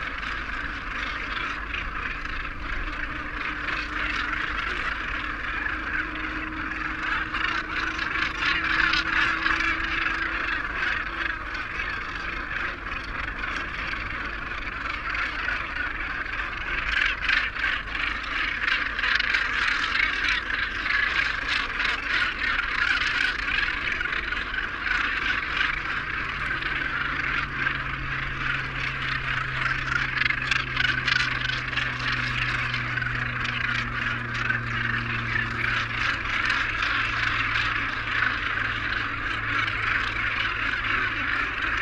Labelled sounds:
Northern Gannet (Morus bassanus)